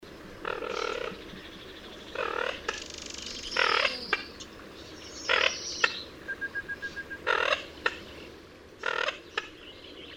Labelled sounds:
American Coot (Fulica americana)
- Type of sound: call
- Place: San Bernardino National Wildlife Refuge, Cochise County, Arizona, United States
- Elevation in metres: 1100
- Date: 2015-05-25 07:50